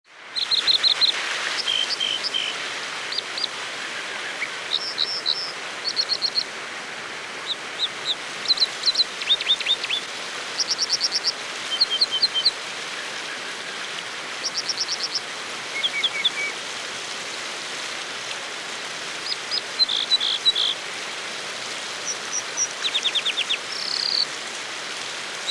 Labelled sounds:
American Dipper (Cinclus mexicanus)
- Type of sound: song
- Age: adult
- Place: Weaver Creek, British Columbia, Canada
- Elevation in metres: 90
- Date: 1985-04-09 14:00
- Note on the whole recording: Creek noise. Mono recording. One Sennheiser mic in parabola. Analog cassette